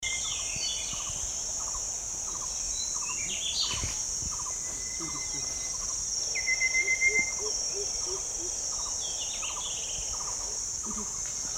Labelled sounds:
Jerdon's Bush Chat (Saxicola jerdoni)
- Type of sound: song
- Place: Dibru Saikhowa National Park, Assam, India
- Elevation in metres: 120
- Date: 2013-03-28 08:30